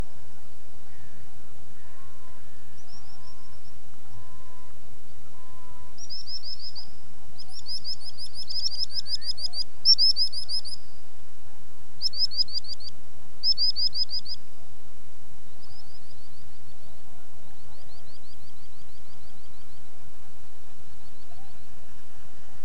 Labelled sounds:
Common Sandpiper (Actitis hypoleucos)
- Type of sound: nocturnal flight call
- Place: Derrynafinnia, County Cork, Ireland
- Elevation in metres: 0
- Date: 2021-07-18 00:00